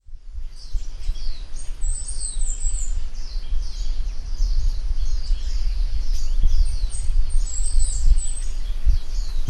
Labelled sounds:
Chestnut-crowned Warbler (Phylloscopus castaniceps)
- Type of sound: song
- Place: Hong Kong, Sai Kung District, New Territories, China
- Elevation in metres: 70
- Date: 2019-12-27 10:00